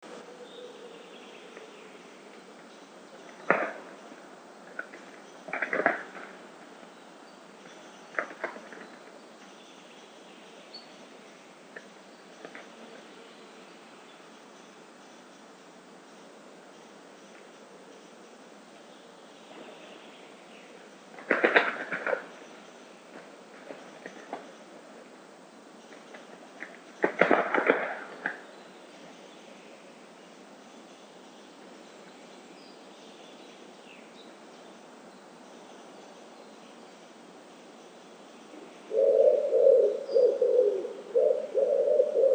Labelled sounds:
Common Wood Pigeon (Columba palumbus)
- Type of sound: song
- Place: Fischach (near Augsburg), Schwaben, Bayern, Germany
- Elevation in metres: 500
- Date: 2016-06-27 20:00
- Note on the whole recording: "..& wings" -- in mixed forest --sound was trapped .(hab.2b) ...vielen dank an 'katha u. ihren freund max', die meinen recorder vorort brachten!